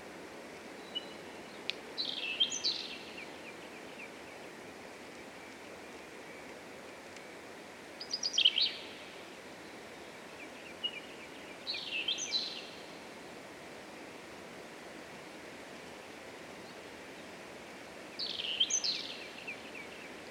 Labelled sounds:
Whinchat (Saxicola rubetra)
- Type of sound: song